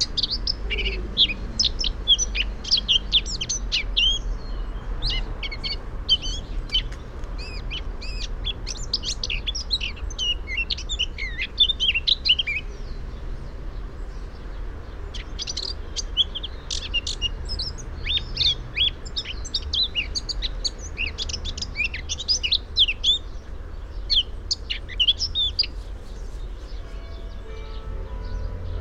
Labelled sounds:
Eurasian Blackcap (Sylvia atricapilla)
- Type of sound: song